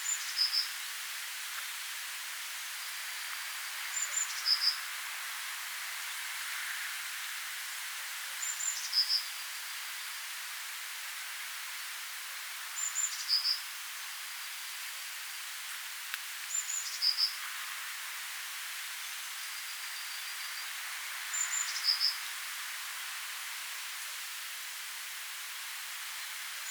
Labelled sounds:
Eurasian Blue Tit (Cyanistes caeruleus)
- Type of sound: song